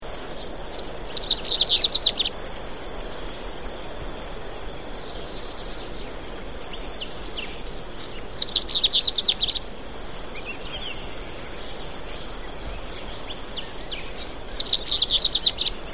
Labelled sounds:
Double-collared Seedeater (Sporophila caerulescens)
- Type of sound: song
- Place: Along road down to the Río Khatu; near Inquisivi, La Paz, Bolivia
- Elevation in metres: 2050
- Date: 1994-01-30 7:00
- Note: And one in background